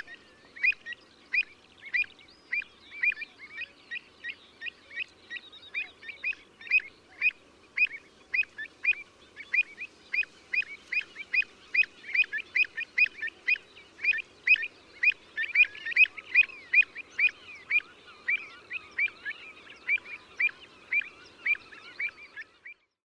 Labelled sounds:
Pied Avocet (Recurvirostra avosetta)
- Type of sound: call